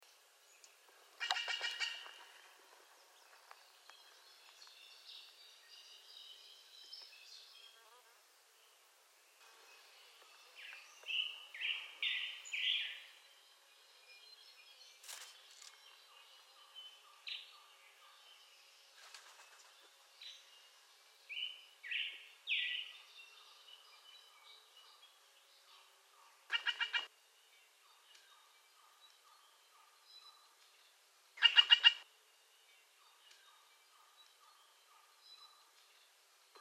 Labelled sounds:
Tufted Jay (Cyanocorax dickeyi)
- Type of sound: call
- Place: Reserva de la Chara Pinta (Tufted Jay Preserve), Sinaloa, Mexico
- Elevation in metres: 2100
- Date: 2019-04-21 08:46